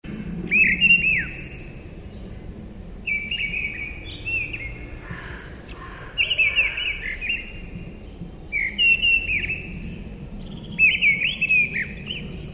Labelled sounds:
Mistle Thrush (Turdus viscivorus)
- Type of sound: song
- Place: Cevo, Provincia di Brescia, Lombardia, Italy
- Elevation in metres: 1200
- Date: 2016-03-14 11:00